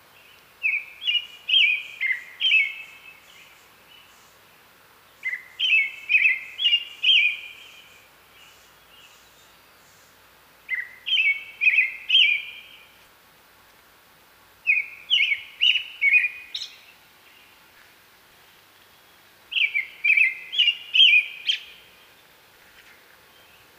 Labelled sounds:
American Robin (Turdus migratorius)
- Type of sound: dawn song